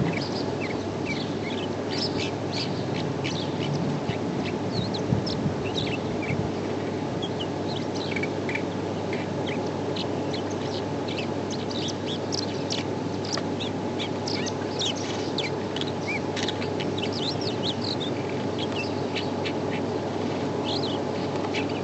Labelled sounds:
Hooded Wheatear (Oenanthe monacha)
- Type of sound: song